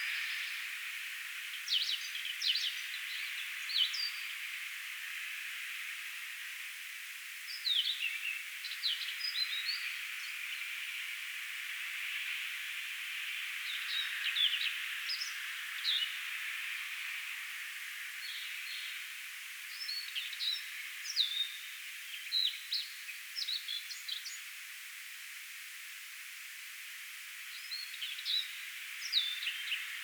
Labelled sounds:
Siberian Rubythroat (Calliope calliope)
- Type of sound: song